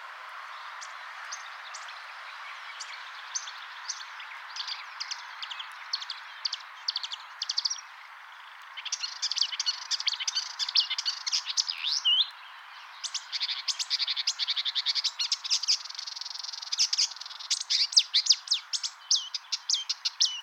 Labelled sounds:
Marsh Warbler (Acrocephalus palustris)
- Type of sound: song